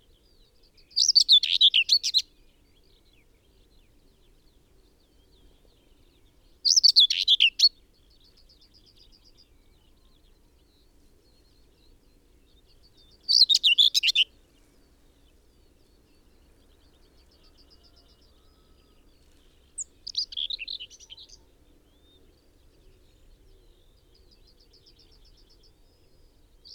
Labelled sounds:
Common Whitethroat (Curruca communis)
- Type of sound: song